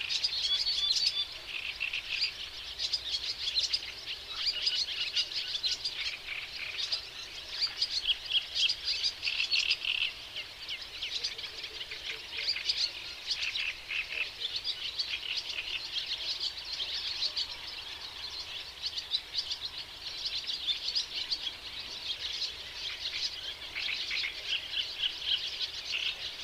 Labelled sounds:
Barn Swallow (Hirundo rustica)
- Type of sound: song